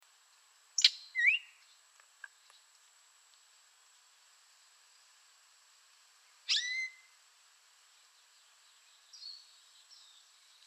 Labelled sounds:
Hooded Oriole (Icterus cucullatus)
- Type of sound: imitation, song, mimicry/imitation, song phrases
- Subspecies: nelsoni
- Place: Guadalupe Canyon, Peloncillo Mountains, Cochise County, Arizona, United States
- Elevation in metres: 1200
- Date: 2020-08-06 08:31